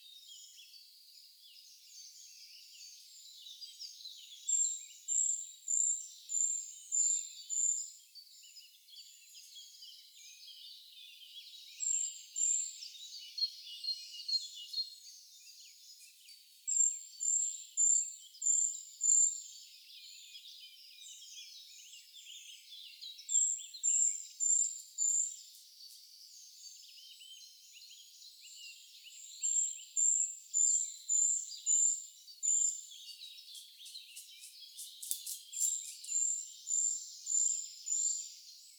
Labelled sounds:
Eurasian Treecreeper (Certhia familiaris)
- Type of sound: call